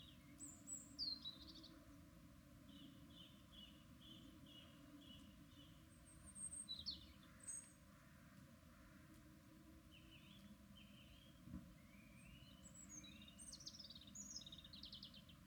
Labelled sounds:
Song Thrush (Turdus philomelos)